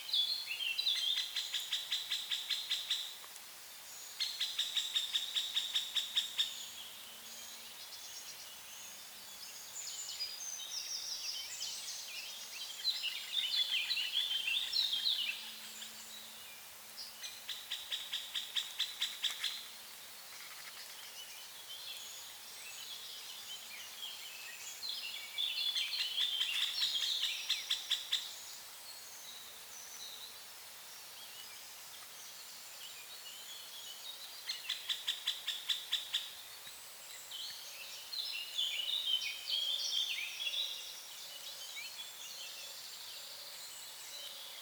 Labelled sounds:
Middle Spotted Woodpecker (Dendrocoptes medius)
- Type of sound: call